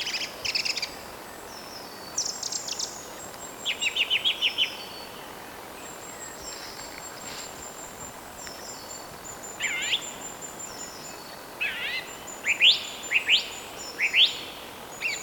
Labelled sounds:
Song Thrush (Turdus philomelos)
- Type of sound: song